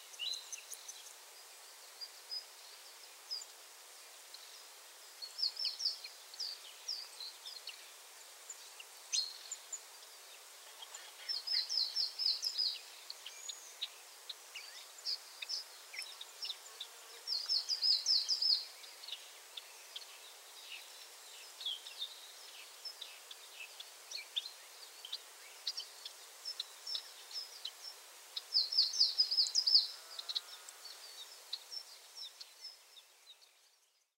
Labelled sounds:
Coal Tit (Periparus ater)